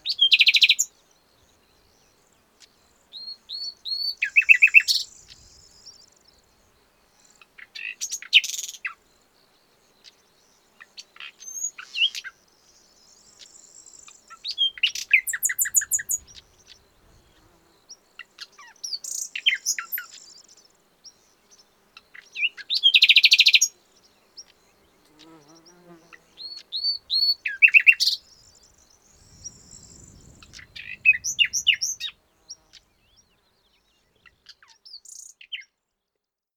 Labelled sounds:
Common Nightingale (Luscinia megarhynchos)
- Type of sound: song